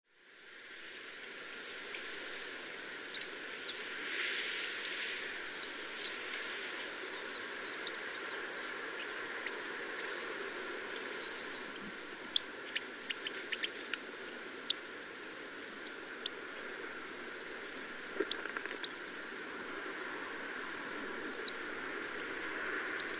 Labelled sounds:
Cretzschmar's Bunting (Emberiza caesia)
- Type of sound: call
- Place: Kantou, Limassol, Cyprus
- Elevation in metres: 170
- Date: 2013-09-02 16:30
- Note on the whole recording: Bird foraging in scrub on a dry hillside. Equipment used: Telinga Pro7 Stereo Dat Mic, Sound devices 702